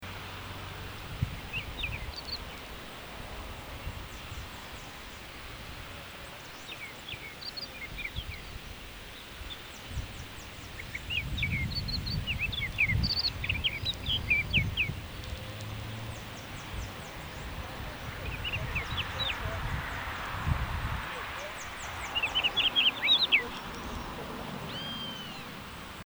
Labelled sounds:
Tropical Mockingbird (Mimus gilvus)
- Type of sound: song
- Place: Ponta da Massambaba, Arraial do Cabo, Rio de Janeiro, Brazil
- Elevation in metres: 10
- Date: 2019-02-16 11:43